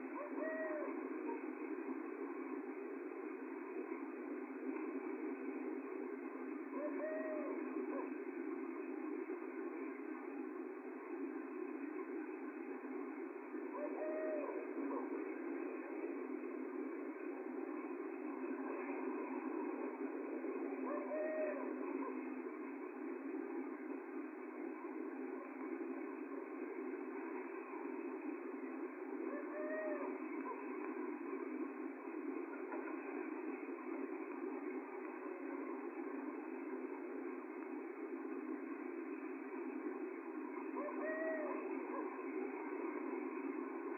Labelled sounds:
Eurasian Collared Dove (Streptopelia decaocto)
- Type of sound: song